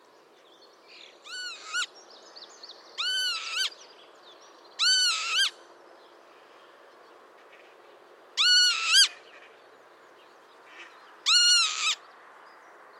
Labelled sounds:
Northern Lapwing (Vanellus vanellus)
- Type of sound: flight call
- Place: Zone d'immersion de Willemeau, Tournai, Hainaut, Wallonie, Belgium
- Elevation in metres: 40
- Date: 2021-06-10 07:33